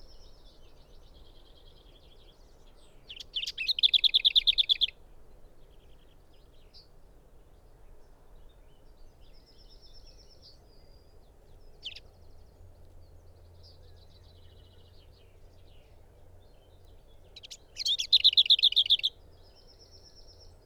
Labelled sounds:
Lesser Whitethroat (Curruca curruca)